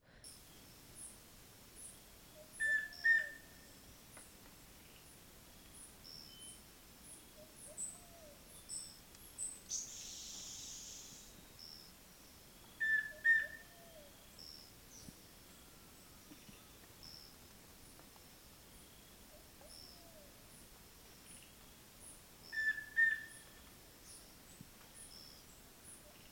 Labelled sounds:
Rufous-breasted Antthrush (Formicarius rufipectus)
- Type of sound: song
- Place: Nariño, Ricaurte, Reserva Natural La Planada, Al sur de Ricaurte, Colombia
- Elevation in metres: 1800
- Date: 1992-11-23